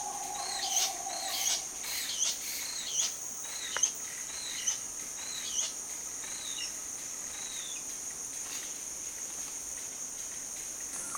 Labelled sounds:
Rufous-necked Puffbird (Malacoptila rufa)